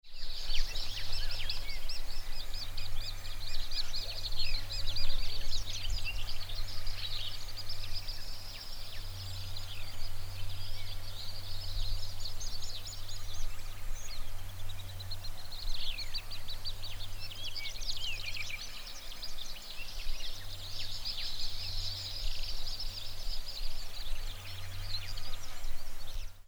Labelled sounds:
Alpine Swift (Tachymarptis melba)
- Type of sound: call
- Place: Sphinx, above Monk's Cowl, Drakensberg, KwaZulu-Natal, South Africa
- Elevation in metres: 1700
- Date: 2015-11-23 09:30
- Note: Flock in some sort of social interactions, twittering excitedly while milling about their nesting cliffs at high speed